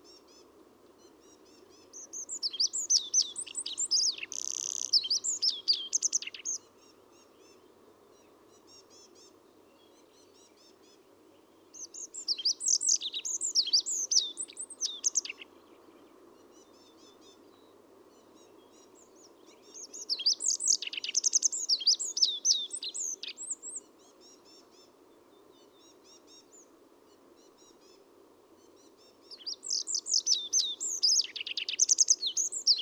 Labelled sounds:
Olive-backed Pipit (Anthus hodgsoni)
- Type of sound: song